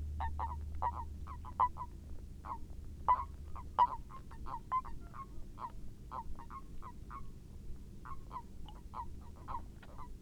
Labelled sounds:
Common Toad (Bufo bufo)
- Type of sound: advertisement call